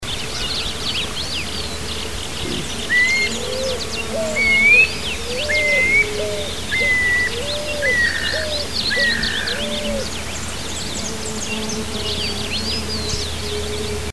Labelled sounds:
Guira Cuckoo (Guira guira)
- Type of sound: call
- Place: Santiago del Estero: Destacamento Aybal, PN Copo, Argentina
- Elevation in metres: 160
- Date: 2021-11-12 07:00